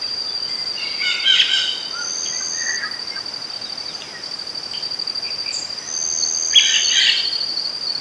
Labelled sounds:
White-eyed Parakeet (Psittacara leucophthalmus)
- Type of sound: song
- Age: adult
- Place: Silvânia, Goiás, Floresta Nacional de Silvânia., Brazil
- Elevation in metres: 950
- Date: 2019-02-16 7:50